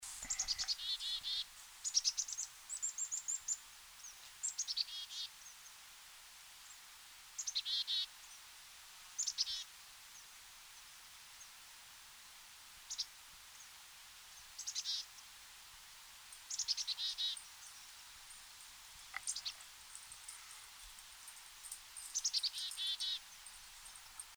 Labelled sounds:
Black-capped Chickadee (Poecile atricapillus)
- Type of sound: call
- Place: Bear Creek, Oakland County, Michigan, United States
- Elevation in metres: 300
- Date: 2016-07-17 10:00